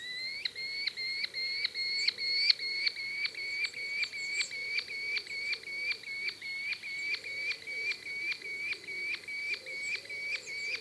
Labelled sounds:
Merlin (Falco columbarius)
- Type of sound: begging call